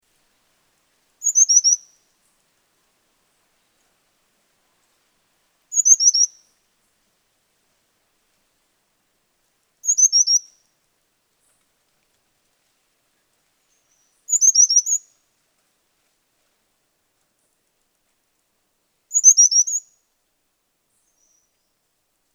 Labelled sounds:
White-winged Tanager (Piranga leucoptera)
- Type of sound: call
- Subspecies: ardens
- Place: Milpe, Pichincha, Ecuador
- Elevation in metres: 1200
- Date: 2012-08-25 11:45
- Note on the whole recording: natural vocalization; calls from a male bird perched high in a tall tree in an overgrown coffee plantation